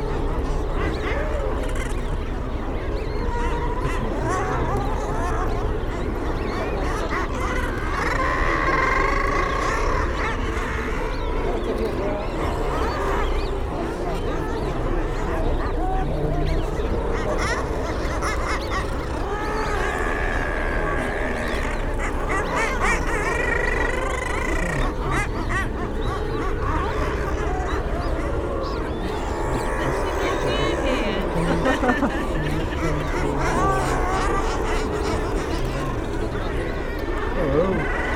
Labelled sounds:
Common Murre (Uria aalge)